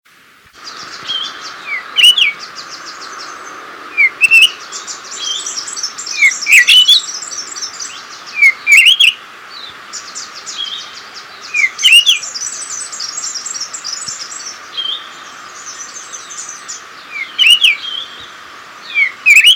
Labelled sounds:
Cape Robin-Chat (Cossypha caffra)
- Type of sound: song
- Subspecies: caffra
- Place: Kirstenbosch Botanical Gardens, Cape Town, Western Cape, South Africa
- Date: 2009-07-19